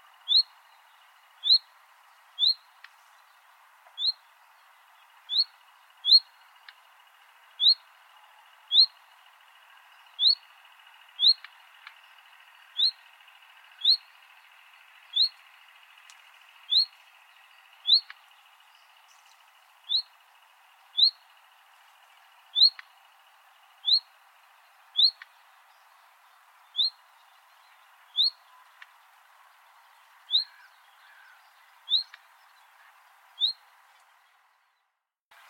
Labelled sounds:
Common Nightingale (Luscinia megarhynchos)
- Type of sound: call